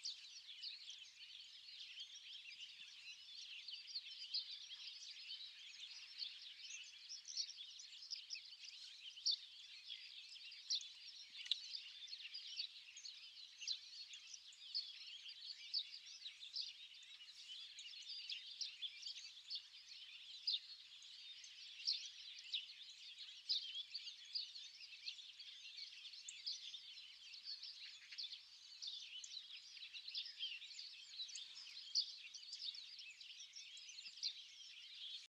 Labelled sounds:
Rustic Bunting (Emberiza rustica)
- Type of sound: subsong